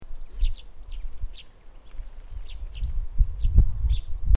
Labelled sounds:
Eurasian Tree Sparrow (Passer montanus)
- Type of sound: call
- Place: Great Britain (near Low Hauxley), Northumberland, England, United Kingdom
- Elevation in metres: 0
- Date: 2020-08-02 09:30
- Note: Calls from birds in hedgerow